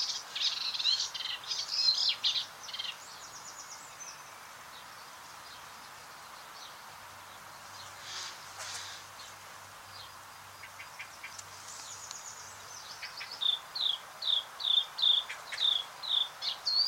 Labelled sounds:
Melodious Warbler (Hippolais polyglotta)
- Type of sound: song